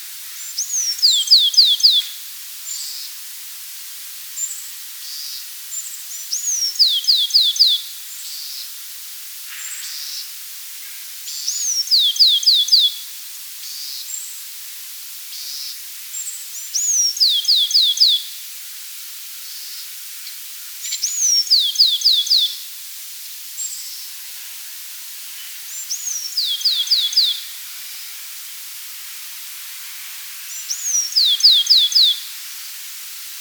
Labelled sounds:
Bewick's Wren (Thryomanes bewickii)